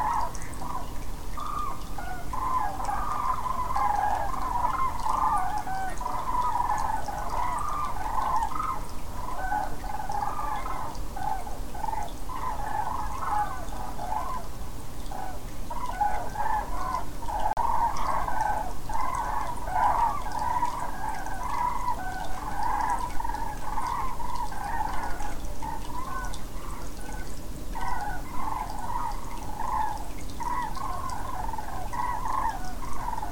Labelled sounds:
Common Crane (Grus grus)